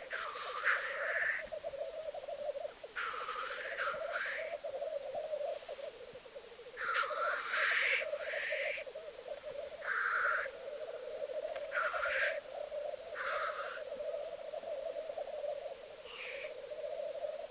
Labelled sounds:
Black Grouse (Lyrurus tetrix)
- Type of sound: lekking